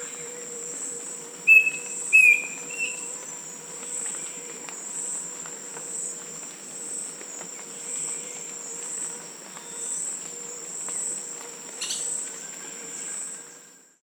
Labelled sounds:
Chestnut-backed Antbird (Poliocrania exsul)